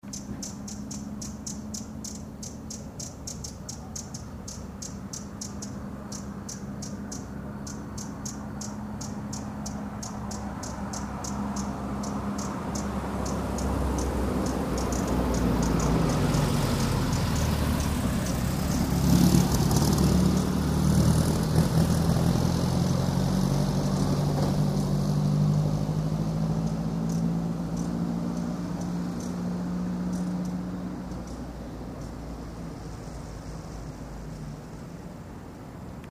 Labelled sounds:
Cinnamon Hummingbird (Amazilia rutila)
- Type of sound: automovil volkswagen
- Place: Venustiano Carranza (frente a kiosko tienda), Colima Municipality, Colima, Mexico
- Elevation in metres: 550
- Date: 2021-11-15 6:44